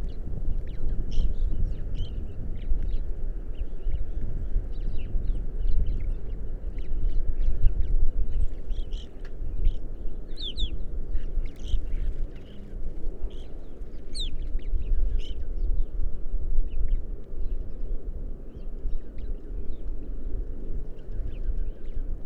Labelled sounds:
Evening Grosbeak (Hesperiphona vespertina)